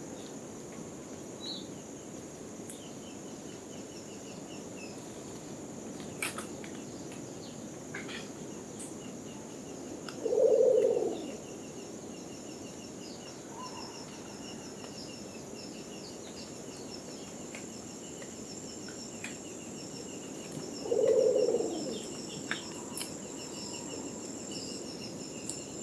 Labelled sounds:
Pacific Imperial Pigeon (Ducula pacifica)
- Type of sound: call